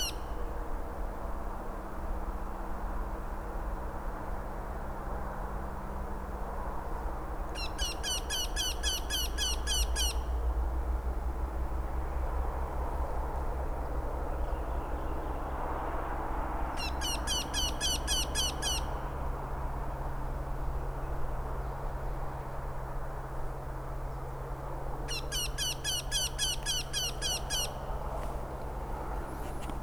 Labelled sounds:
Eurasian Wryneck (Jynx torquilla)
- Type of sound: song